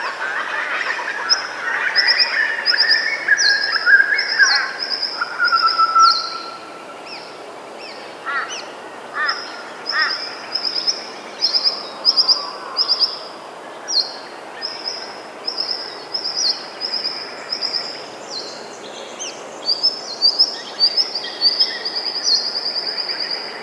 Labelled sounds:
White-throated Honeyeater (Melithreptus albogularis)
- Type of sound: song
- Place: Mooloolah River NP, Sippy Downs, Queensland, Australia
- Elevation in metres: 10
- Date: 2015-07-08 06:58